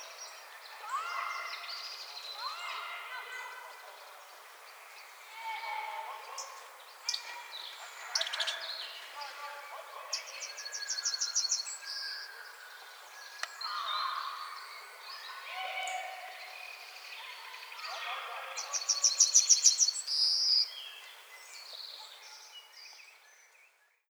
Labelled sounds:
Yellowhammer (Emberiza citrinella)